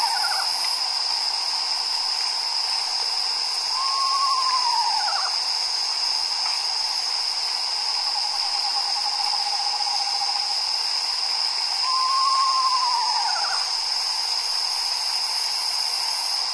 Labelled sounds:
Eastern Screech Owl (Megascops asio)
- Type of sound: song